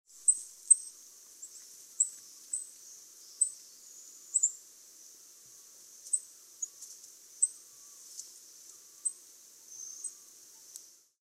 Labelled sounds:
Maroon-backed Accentor (Prunella immaculata)